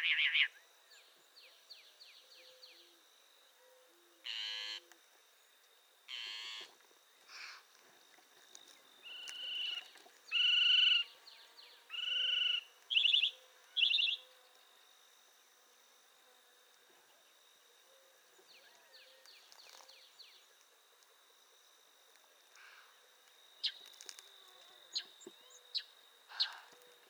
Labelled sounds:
Northern Mockingbird (Mimus polyglottos)
- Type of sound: song